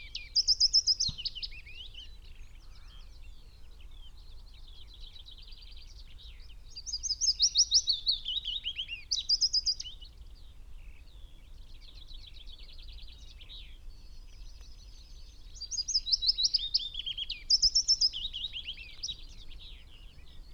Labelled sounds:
Willow Warbler (Phylloscopus trochilus)
- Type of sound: song